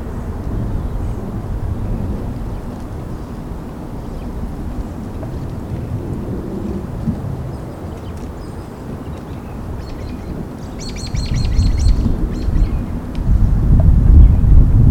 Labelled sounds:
American Robin (Turdus migratorius)
- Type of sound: call